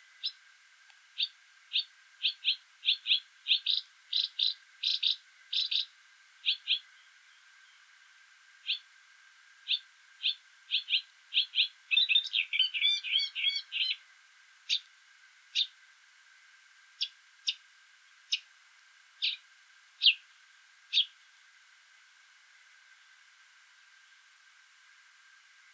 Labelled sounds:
Marsh Warbler (Acrocephalus palustris)
- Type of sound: song